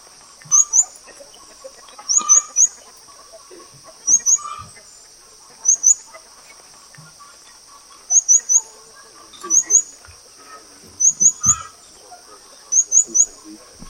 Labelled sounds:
Olive-backed Flowerpecker (Prionochilus olivaceus)
- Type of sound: call
- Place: PICOP, Bislig, Mindanao, Philippines
- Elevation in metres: 160
- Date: 2015-01-24 08:30